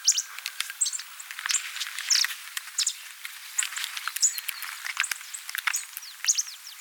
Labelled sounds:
Botteri's Sparrow (Peucaea botterii)
- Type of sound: song
- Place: San Pedro, Arizona, United States
- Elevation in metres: 1230
- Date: 2018-08-14 10:27
- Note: Same bird as recording from same site by me 6 minutes apart